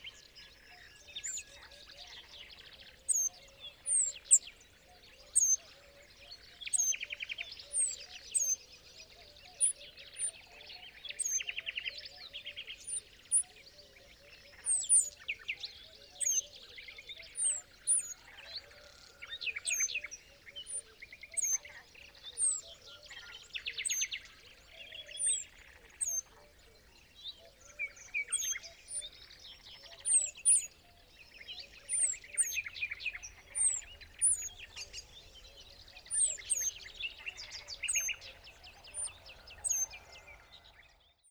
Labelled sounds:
Cirl Bunting (Emberiza cirlus)
- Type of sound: call